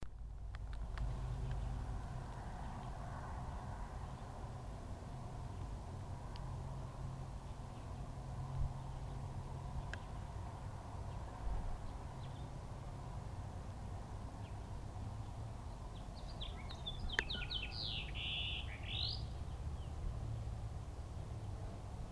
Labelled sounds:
House Finch (Haemorhous mexicanus)
- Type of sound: song
- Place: Cut Bank, Glacier County, Montana, United States
- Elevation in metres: 1100
- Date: 2016-04-10 12:11
- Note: Recording Amplified